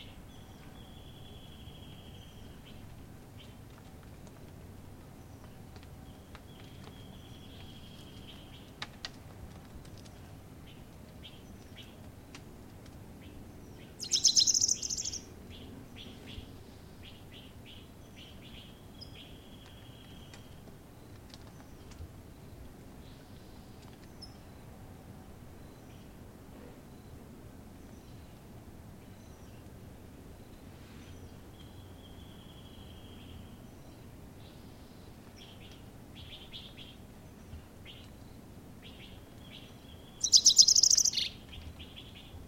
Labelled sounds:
Rufous-crowned Sparrow (Aimophila ruficeps)
- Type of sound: song